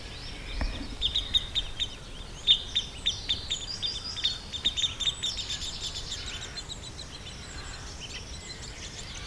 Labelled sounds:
Parrot Crossbill (Loxia pytyopsittacus)
- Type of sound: call, flight call
- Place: Kalmthout, Antwerpen, Vlaanderen, Belgium
- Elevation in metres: 20
- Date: 2018-04-14 00:00